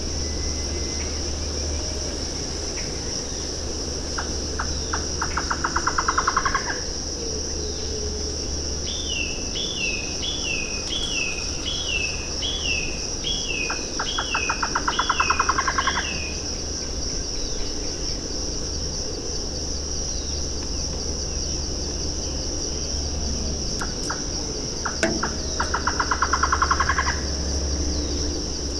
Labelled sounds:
Black-headed Trogon (Trogon melanocephalus)
- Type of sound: song